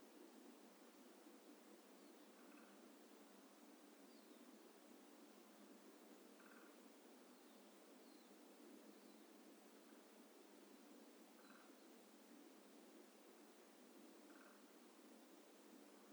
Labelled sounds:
Eurasian Jay (Garrulus glandarius)
- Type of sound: call